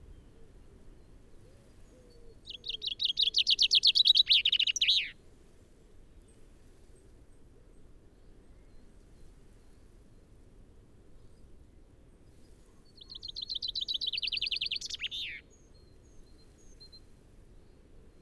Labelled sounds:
Common Chaffinch (Fringilla coelebs)